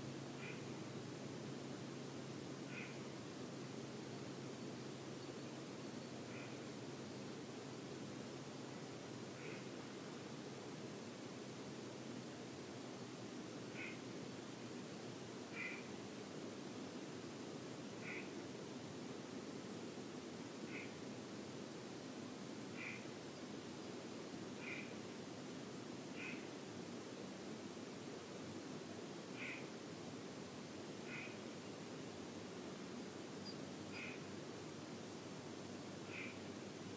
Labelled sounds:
Eurasian Jay (Garrulus glandarius)
- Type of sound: alarm call